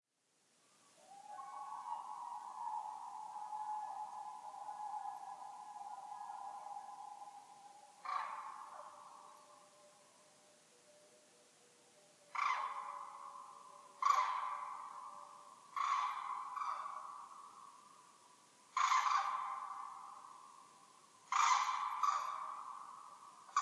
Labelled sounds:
Common Crane (Grus grus)
- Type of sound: call, flight call
- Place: Gmina Urszulin (near Wólka Wytycka), Włodawa County, Lublin Voivodeship, Poland
- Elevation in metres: 170
- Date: 2024-03-21 18:40
- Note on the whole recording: firstly pair from distance, then 2 birds flying above (call, wing beats)